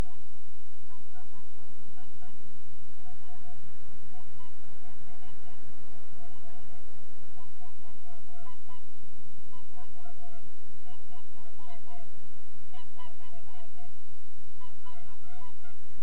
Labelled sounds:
Whooper Swan (Cygnus cygnus)
- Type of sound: nocturnal flight call
- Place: Carne, Wexford, County Wexford, Ireland
- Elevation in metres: 0
- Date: 2022-12-10 02:00